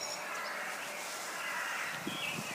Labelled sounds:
Carrion Crow (Corvus corone)
- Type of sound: song
- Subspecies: corone
- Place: Puilboreau, La Rochelle, Charente-Maritime, Nouvelle-Aquitaine, France
- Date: 2016-03-25 06:00
- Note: Single distant call